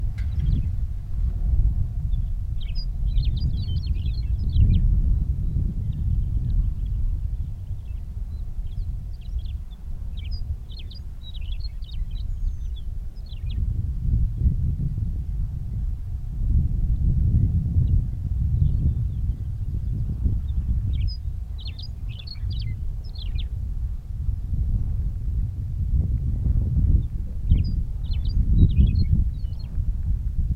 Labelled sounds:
Thick-billed Longspur (Rhynchophanes mccownii)
- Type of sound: song
- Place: Kevin Rim, Toole County, Montana, United States
- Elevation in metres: 1200
- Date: 2014-06-08 08:13